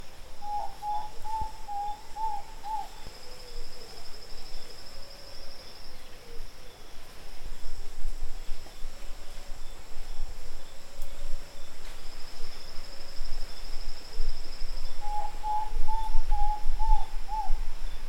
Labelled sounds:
Snethlage's Antpitta (Hylopezus paraensis)
- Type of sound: song
- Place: Altamira, Pará, Brazil
- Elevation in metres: 190
- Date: 2021-11-10 07:00